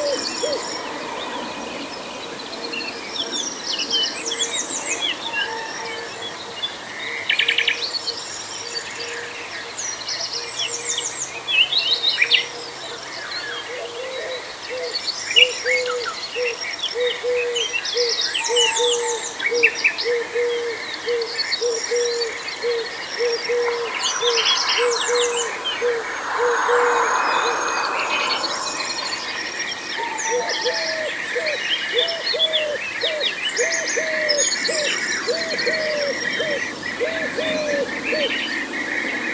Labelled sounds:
Eurasian Collared Dove (Streptopelia decaocto)